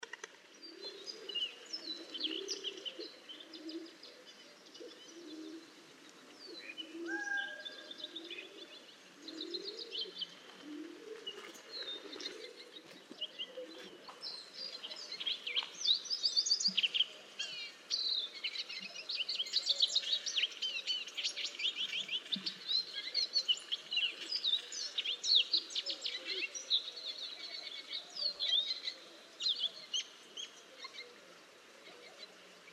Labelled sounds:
Band-tailed Pigeon (Patagioenas fasciata)
- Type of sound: call, song
- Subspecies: fasciata
- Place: Portal, Arizona, United States
- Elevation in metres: 1400
- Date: 2015-06-06 08:57
- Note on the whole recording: one growl series at start, one song at end